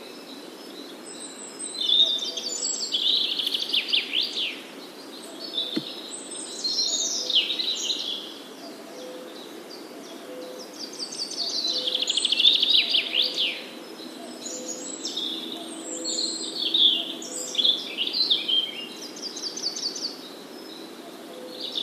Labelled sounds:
European Robin (Erithacus rubecula)
- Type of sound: song